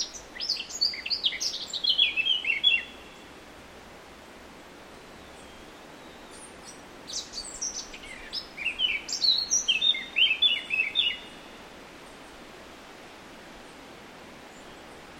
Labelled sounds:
Eurasian Blackcap (Sylvia atricapilla)
- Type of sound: song